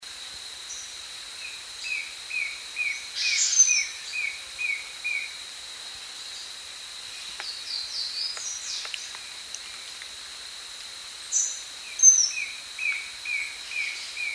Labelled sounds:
Narrow-billed Antwren (Formicivora iheringi)
- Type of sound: song
- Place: Ibicoara, Bahia, Brazil
- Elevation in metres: 1100
- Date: 1998-03-01 06:00